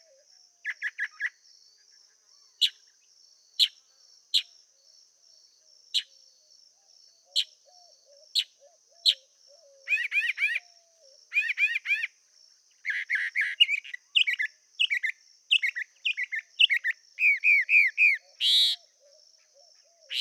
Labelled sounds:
Northern Mockingbird (Mimus polyglottos)